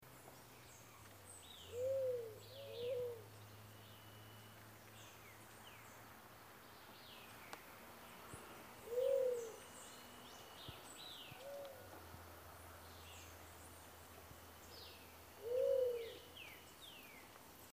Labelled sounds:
Tolima Dove (Leptotila conoveri)
- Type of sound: song
- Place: AM Colombia Libano, Colombia
- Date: 2010-04-13 10:00